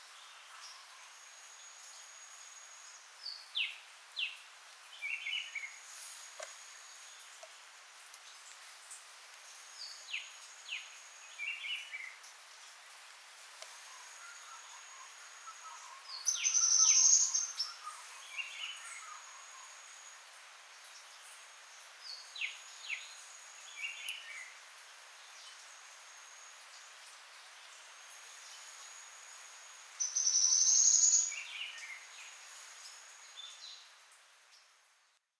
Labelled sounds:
Plain Xenops (Xenops minutus)
- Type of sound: song